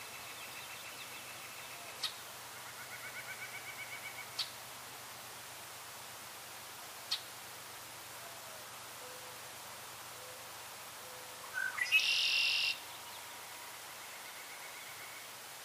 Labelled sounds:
Red-winged Blackbird (Agelaius phoeniceus)